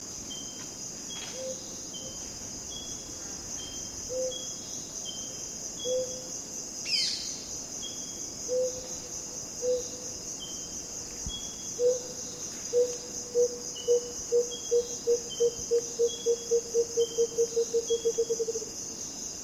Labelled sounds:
Blue-headed Wood Dove (Turtur brehmeri)
- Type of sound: song
- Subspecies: infelix
- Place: Parc National du Banco, Ivory Coast
- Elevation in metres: 30
- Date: 2016-07-01 08:30
- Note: Same bird as XC325873